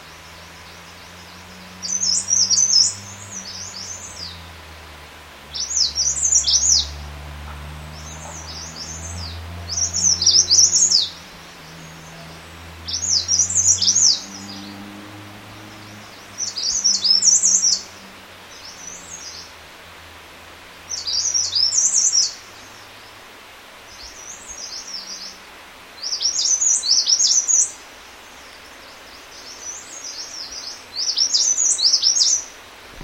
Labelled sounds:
Kloss's Leaf Warbler (Phylloscopus ogilviegranti)
- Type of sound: song